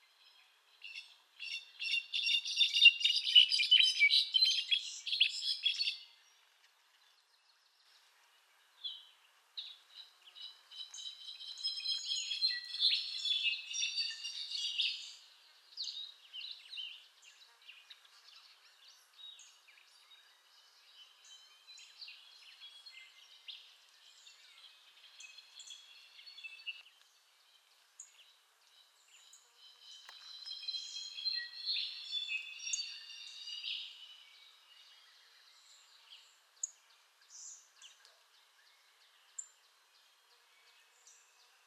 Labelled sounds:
Brown-backed Solitaire (Myadestes occidentalis)
- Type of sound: song